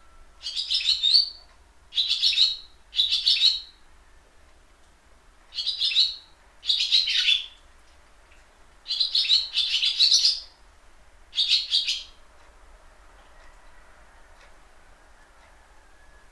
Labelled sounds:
Barn Swallow (Hirundo rustica)